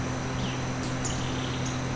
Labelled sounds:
Golden-headed Manakin (Ceratopipra erythrocephala)
- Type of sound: song
- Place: Asa Wright Nature Center, Trinidad & Tobago
- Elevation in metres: 500
- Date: 1989-07-17